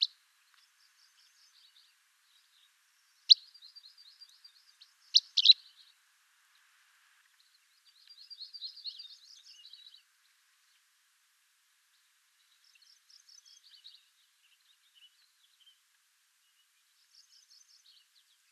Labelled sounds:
American Dusky Flycatcher (Empidonax oberholseri)